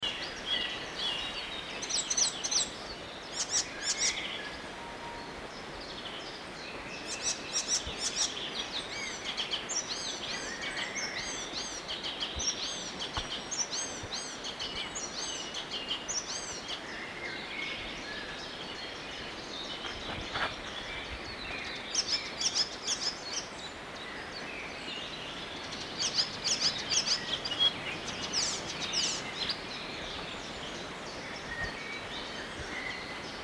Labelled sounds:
Icterine Warbler (Hippolais icterina)
- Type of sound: song
- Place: Koningsbosch, Echt-Susteren, Limburg, Netherlands
- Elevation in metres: 15
- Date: 2017-06-12 10:08
- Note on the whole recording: There was wind. The recording is not modified. The bird was in the trees. I have the impression that the bird is a Icterine Warbler